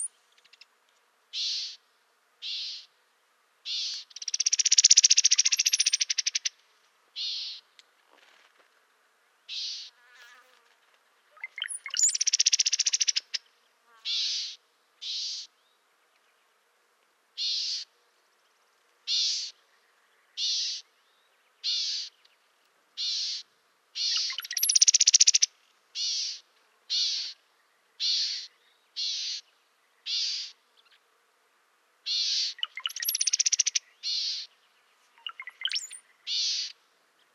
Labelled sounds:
Black-tailed Gnatcatcher (Polioptila melanura)
- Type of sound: scold